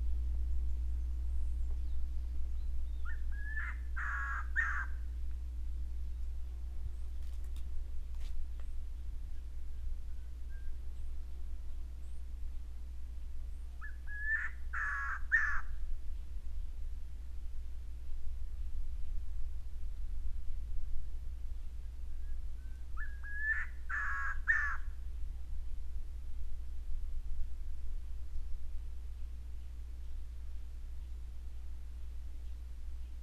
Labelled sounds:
Chestnut-crowned Antpitta (Grallaria ruficapilla)